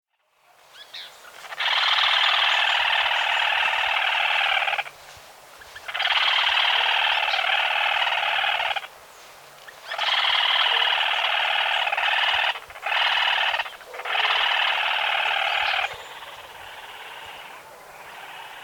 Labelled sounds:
White-throated Crake (Laterallus albigularis)
- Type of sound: song
- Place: Laguna Pedro Palo, Cundinamarca, Colombia
- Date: 2010-01-05 16:00